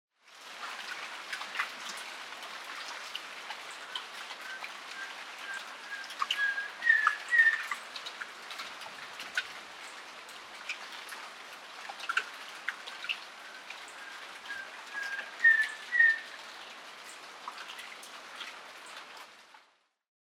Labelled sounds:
Black Pitohui (Melanorectes nigrescens)
- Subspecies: meeki